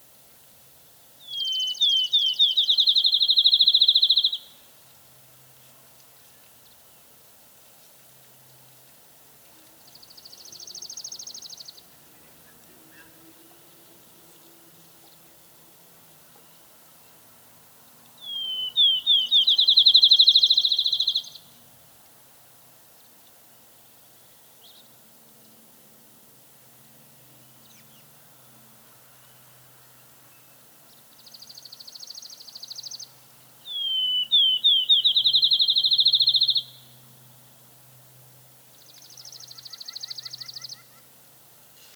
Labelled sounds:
Field Sparrow (Spizella pusilla)
- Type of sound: song